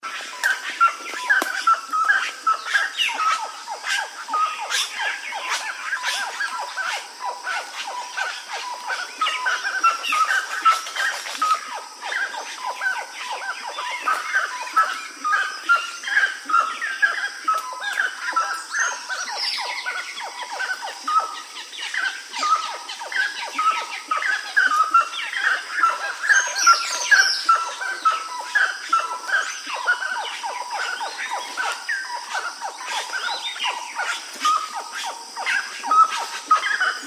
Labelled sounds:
Grey-cowled Wood Rail (Aramides cajaneus)
- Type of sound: song
- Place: Reserva Ecológica de Guapi Açu (REGUA), RJ, Brazil
- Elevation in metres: 30
- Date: 2015-11-21 17:15